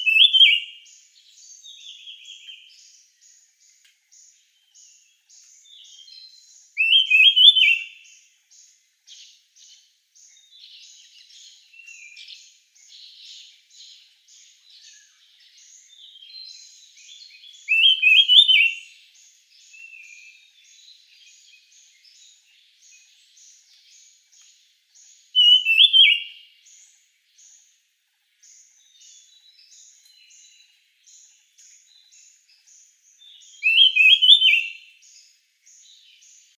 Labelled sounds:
Rufous-throated Fulvetta (Schoeniparus rufogularis)
- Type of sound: song